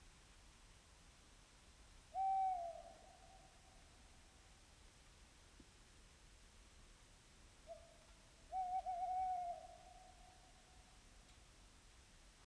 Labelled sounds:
Tawny Owl (Strix aluco)
- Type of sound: song